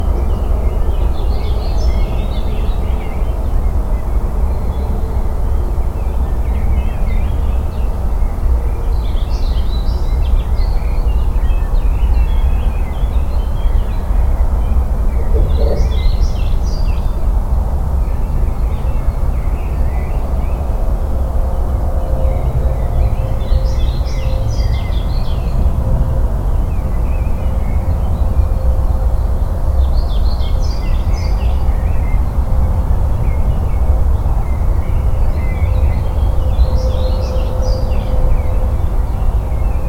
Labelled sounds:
European Pied Flycatcher (Ficedula hypoleuca)
- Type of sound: song
- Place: Dziki Park Angielski na Gocławiu (near Warszawa), Warszawa, Mazowieckie, Poland
- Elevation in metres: 80
- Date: 2021-05-11 04:00